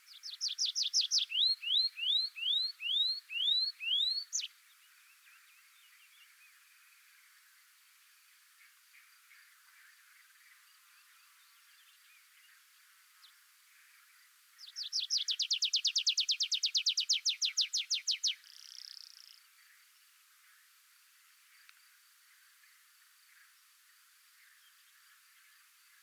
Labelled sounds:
Tree Pipit (Anthus trivialis)
- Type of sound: song